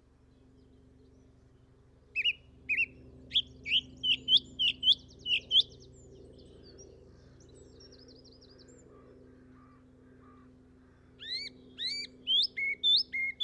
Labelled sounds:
Song Thrush (Turdus philomelos)